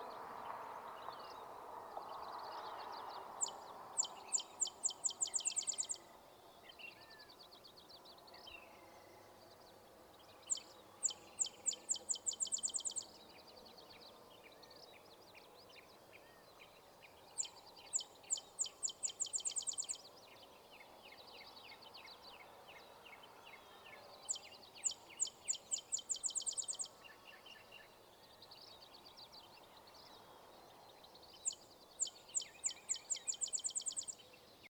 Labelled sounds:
Rufous-winged Sparrow (Peucaea carpalis)
- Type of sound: song